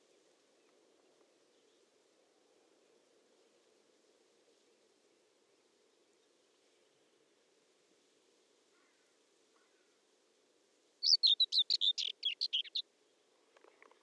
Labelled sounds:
Common Whitethroat (Curruca communis)